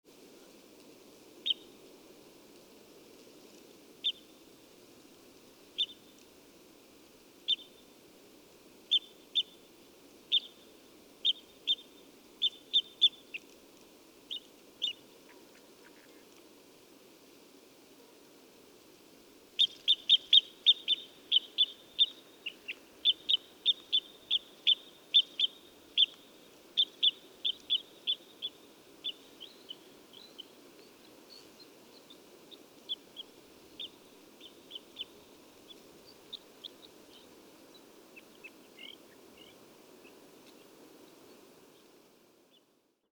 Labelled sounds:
Parrot Crossbill (Loxia pytyopsittacus)
- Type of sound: call
- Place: Fröstorp, Tibro, Västergötland, Sweden
- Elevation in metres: 150
- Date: 2013-09-28 12:47